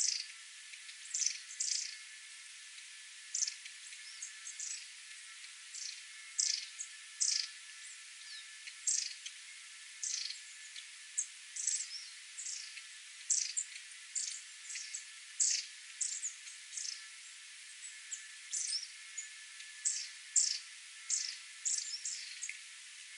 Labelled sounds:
Long-tailed Tit (Aegithalos caudatus)